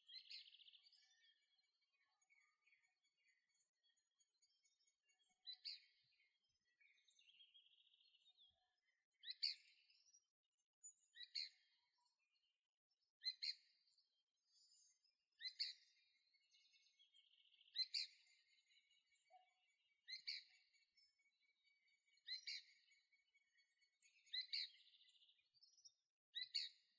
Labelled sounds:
Pale-breasted Spinetail (Synallaxis albescens)
- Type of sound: song